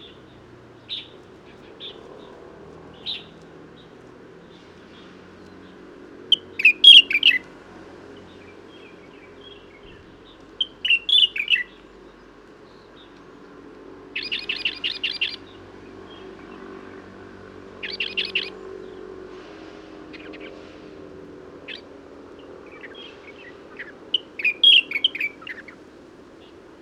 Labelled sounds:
Light-vented Bulbul (Pycnonotus sinensis)
- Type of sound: song